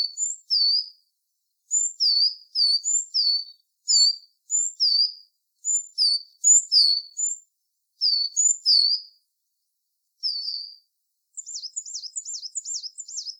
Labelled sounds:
Coal Tit (Periparus ater)
- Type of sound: call